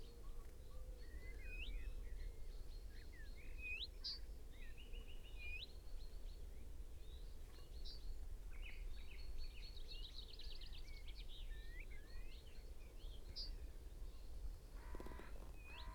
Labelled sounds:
Willow Warbler (Phylloscopus trochilus)